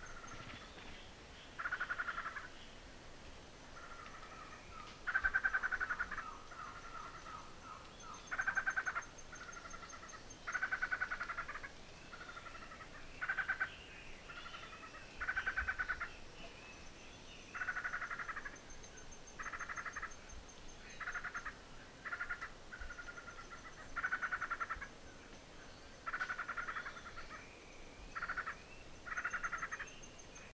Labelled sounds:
Sooretama Slaty Antshrike (Thamnophilus ambiguus)
- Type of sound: song